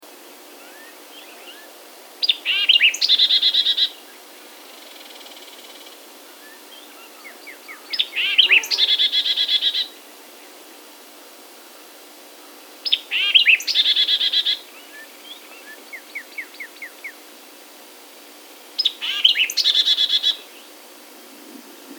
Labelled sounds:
White-eyed Vireo (Vireo griseus)
- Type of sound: song
- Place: Meridian State Park, Bosque County, Texas, United States
- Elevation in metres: 300
- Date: 2018-07-10 14:15
- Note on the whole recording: White-eyed vireo intimating a Carolina Chickadee I think